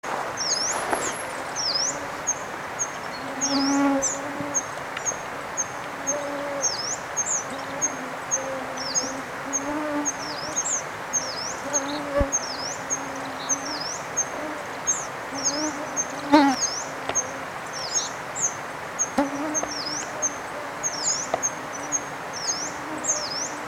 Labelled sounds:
Olive-backed Pipit (Anthus hodgsoni)
- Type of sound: alarm call
- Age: adult
- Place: Momskiy Natsional'nyy Ulus, Sakha Republic, Russian Federation
- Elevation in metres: 750
- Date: 2021-07-07 07:00